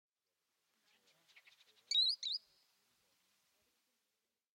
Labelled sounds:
Green Sandpiper (Tringa ochropus)
- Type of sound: call
- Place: Khurkh Bird Ringing Station, Binder, Khentii, Mongolia
- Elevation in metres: 1100
- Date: 2022-08-28 10:00